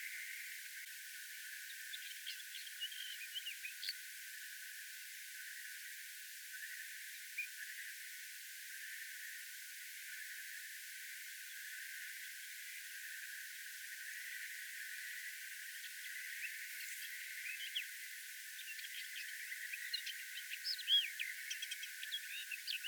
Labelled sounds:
Hume's Whitethroat (Sylvia althaea)
- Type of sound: song